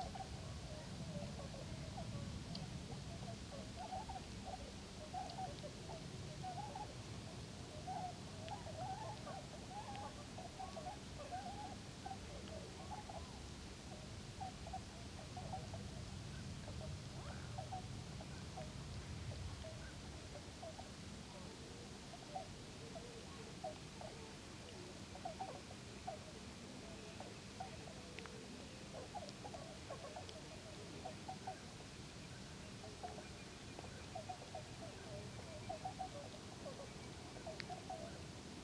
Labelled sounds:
Tundra Swan (Cygnus columbianus)
- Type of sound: nocturnal flight call